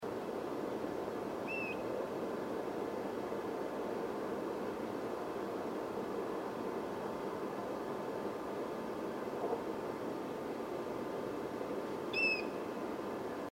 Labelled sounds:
European Golden Plover (Pluvialis apricaria)
- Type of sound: call
- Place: Thurrock (near Chafford Hundred), Essex, England, United Kingdom
- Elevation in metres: 10
- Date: 2016-10-29 03:00
- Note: I think this a Golden Plover